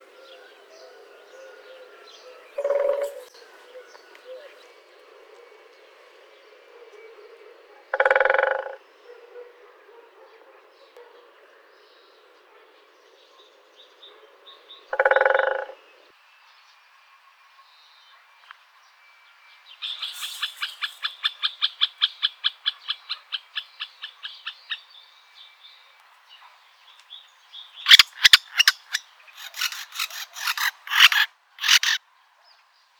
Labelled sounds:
Syrian Woodpecker (Dendrocopos syriacus)
- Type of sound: call, drumming
- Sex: female, male
- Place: Tulcea, Municipiul Tulcea, Județul Tulcea, Romania
- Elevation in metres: 20
- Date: 2014-06-20 08:00